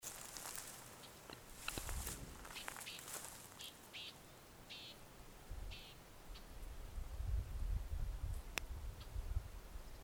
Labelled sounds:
Bewick's Wren (Thryomanes bewickii)
- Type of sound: call
- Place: Oxford, Lafayette County, Mississippi, United States
- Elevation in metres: 90
- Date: 2016-02-20 09:30
- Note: Bird was foraging in a dense patch of dead partridgepea (Chamaecrista fasciculata) and grasses near the parking area. Recording made from approximately 5m. The bird was not particularly vocal and only issued scolds twice, the first alerting me to its presence. I noticed the bird first by a scold coming from a dense vegetation. After watching the patch for a few minutes the wren emerged foraging along the bent dead stems. It moved over to the parking area and then out into the grassland. Approximately an hour later I returned to the spot and the wren was again in the same patch of vegetation foraging. I recorded this brief scold as it flew to more dense cover, the only vocalization heard after being alerted to its presence. State waterfowl refuge along the margins of USACE flood control reservoir. Strip along the lake margins ~1km wide of moist soil grassland with mix of forbs, native warm season grasses (Andropogon, Schyzachyrium, Eragrostis, Aristida, etc.), and some sparse woody vegetation (Cephalanthus, Quercus saplings, etc.) bounded by oak hickory forest and, in places, pine plantation. Three or four shallow waterfowl impoundments partially flooded in the winter. Edited in Adobe Audition. Cropped and amplified 12 dB. No frequency filtering. Olympus LS-10 handheld recorder